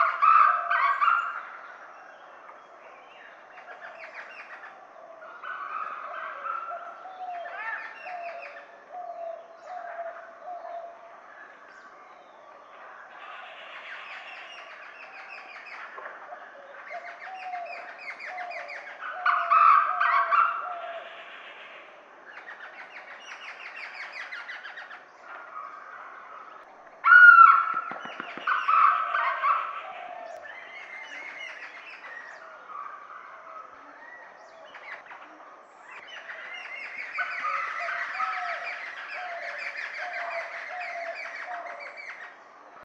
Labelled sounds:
Grey Junglefowl (Gallus sonneratii)
- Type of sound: song